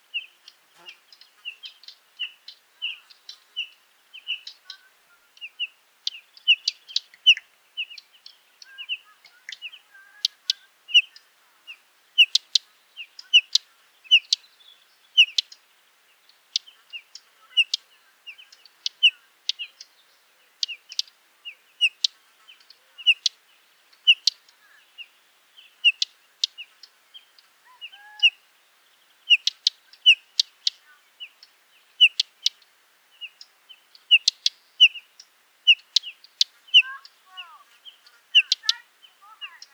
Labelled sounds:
Whinchat (Saxicola rubetra)
- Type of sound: alarm call